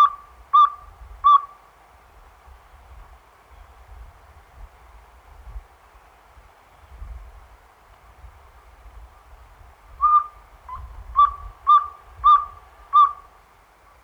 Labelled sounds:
Pale-billed Antpitta (Grallaria carrikeri)
- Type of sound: song
- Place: Rio Chido trail above La Florida, Amazonas, Peru
- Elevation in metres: 2800
- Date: 2006-07-24 10:00